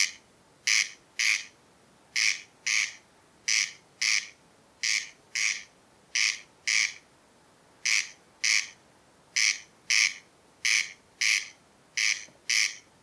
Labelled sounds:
Corn Crake (Crex crex)
- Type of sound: song